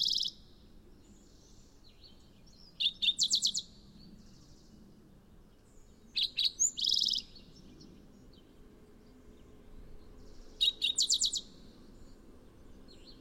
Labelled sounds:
Spotted Towhee (Pipilo maculatus)
- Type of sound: song